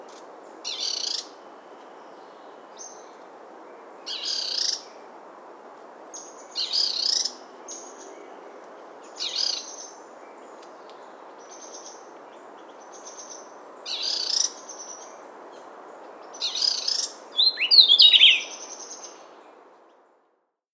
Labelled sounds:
Rufous-breasted Wren (Pheugopedius rutilus)
- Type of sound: call, song
- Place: Metropolitan Park, Panama city, Panama
- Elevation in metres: 100
- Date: 2019-01-25 07:00